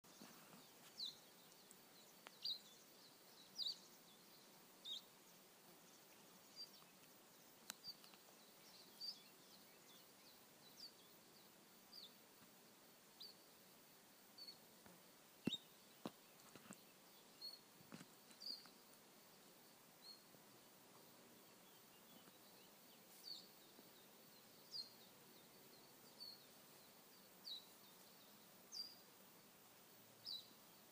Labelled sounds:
Common Chiffchaff (Phylloscopus collybita)
- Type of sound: call
- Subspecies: collybita
- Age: juvenile
- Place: Spoleto, Provincia di Perugia, Umbria, Italy
- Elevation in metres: 600
- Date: 2016-06-22 18:00
- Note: Calls of a juvenile from an olive tree